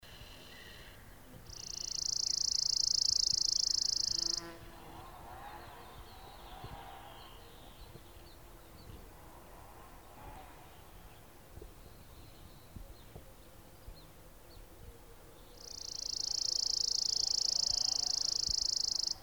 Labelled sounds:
Chipping Sparrow (Spizella passerina)
- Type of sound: song
- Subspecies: arizonae
- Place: Laguna Hanson, Sierra Juarez, Mexico
- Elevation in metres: 1600
- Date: 2006-05-12
- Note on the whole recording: or stridula (Grinnell)